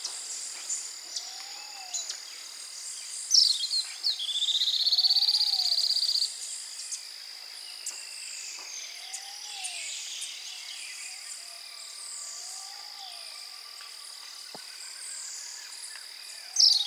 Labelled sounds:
Foothill Elaenia (Myiopagis olallai)